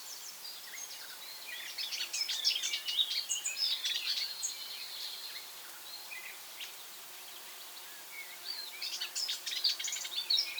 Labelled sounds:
Eastern Subalpine Warbler (Curruca cantillans)
- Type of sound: subsong